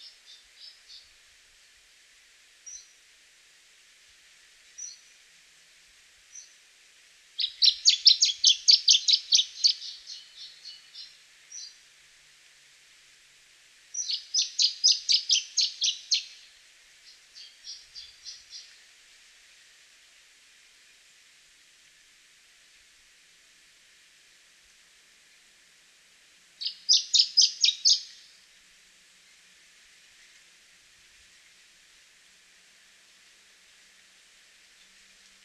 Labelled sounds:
Canary Islands Chiffchaff (Phylloscopus canariensis)
- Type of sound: song